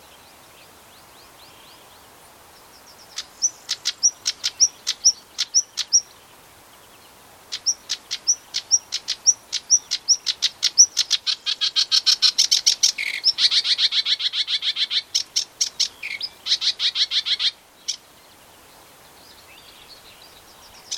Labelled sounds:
Sedge Warbler (Acrocephalus schoenobaenus)
- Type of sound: song